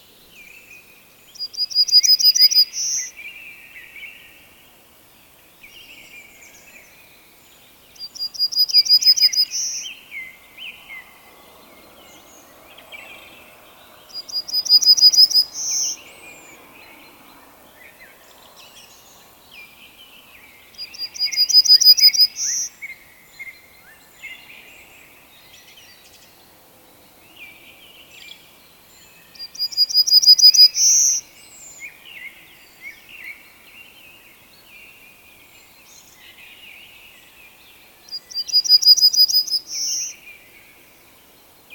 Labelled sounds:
Yellowhammer (Emberiza citrinella)
- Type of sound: song
- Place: Silvola, Rusko, Southwest Finland, Finland
- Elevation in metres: 60
- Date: 2020-04-20 05:54